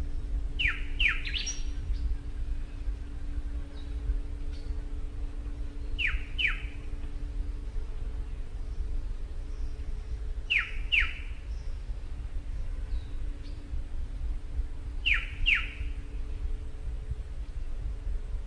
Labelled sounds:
Buff-breasted Wren (Cantorchilus leucotis)